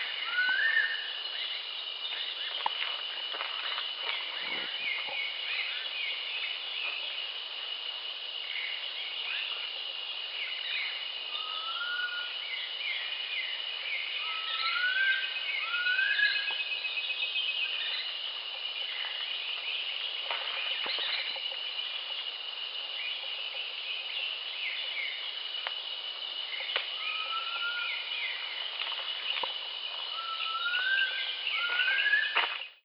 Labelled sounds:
Black Cuckoo (Cuculus clamosus)
- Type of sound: song